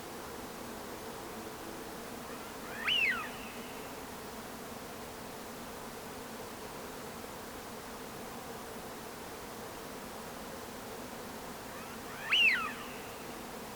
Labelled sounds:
Eurasian Wigeon (Mareca penelope)
- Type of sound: song